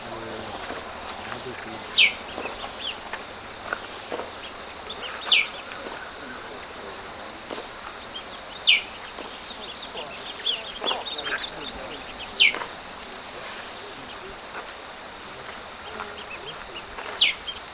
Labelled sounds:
White-browed Laughingthrush (Pterorhinus sannio)
- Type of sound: call
- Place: Changqing nature reserve, Shaanxi, China
- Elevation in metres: 2000
- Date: 2015-05-25 09:30